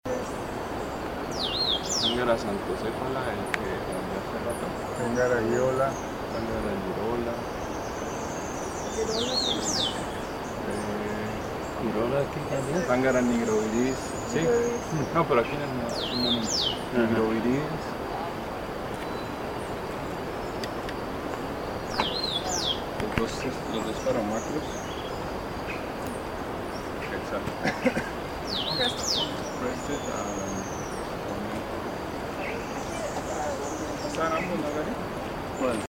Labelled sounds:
Grey-eared Brushfinch (Atlapetes melanolaemus)
- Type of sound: song
- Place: San Pedro (i.e. Cock of the Rock Lodge), Manu Road (1500-1700), Peru
- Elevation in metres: 1200
- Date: 2011-11-11 08:00